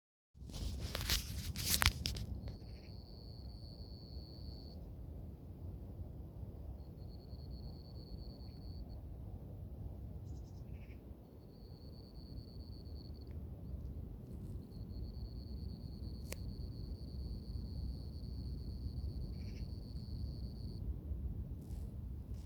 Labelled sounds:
Striped Marsh-cricket (Pteronemobius lineolatus)
- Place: Arrondissement de Bourg-en-Bresse (near Miribel), Ain, Auvergne-Rhône-Alpes, France
- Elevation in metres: 170
- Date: 2023-09-02 09:00